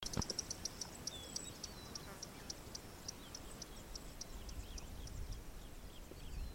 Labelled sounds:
Yellow-crowned Bishop (Euplectes afer)
- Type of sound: song
- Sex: female, male
- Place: Nairobi, Nairobi, Kenya
- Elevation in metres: 1600
- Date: 2015-05-31 15:30
- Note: Male defending a territory next to small dam, with 2 females. One nest seen, with male and female next to it